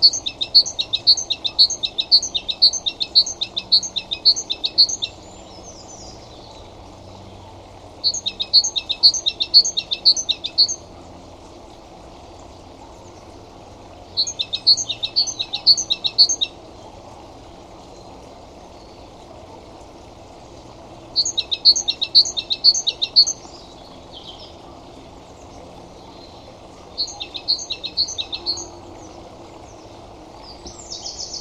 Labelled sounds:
Great Tit (Parus major)
- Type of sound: song